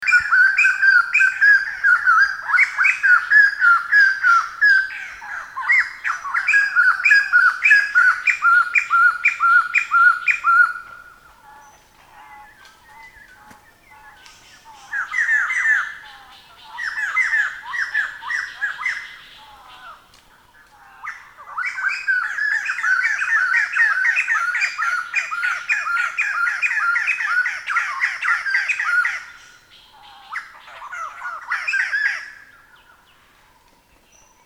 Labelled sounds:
White-crested Laughingthrush (Garrulax leucolophus)
- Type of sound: song
- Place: Sangkrous Preychheu Community Forest, Cambodia
- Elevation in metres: 60
- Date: 2010-11-12 07:40